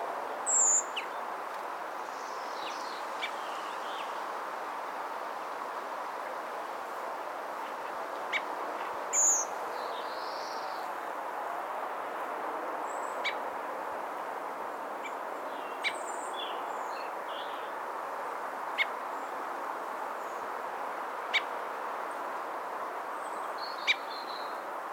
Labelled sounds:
Redwing (Turdus iliacus)
- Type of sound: call